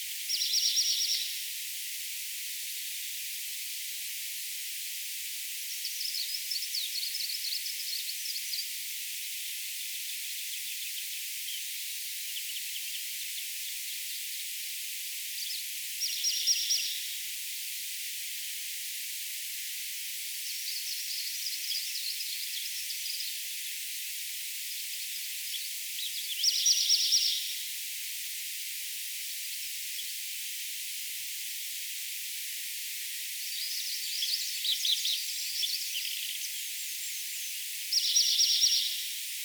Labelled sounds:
Dusky Warbler (Phylloscopus fuscatus)
- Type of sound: song
- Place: Baikal Ringing Station, Tankhoy, Irkutsk, Russian Federation
- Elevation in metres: 440
- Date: 2018-06-09 08:06